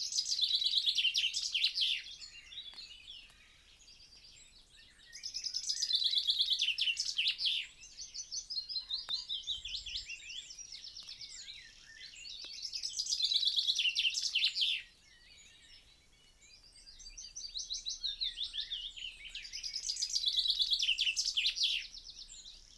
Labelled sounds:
Common Chaffinch (Fringilla coelebs)
- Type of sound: song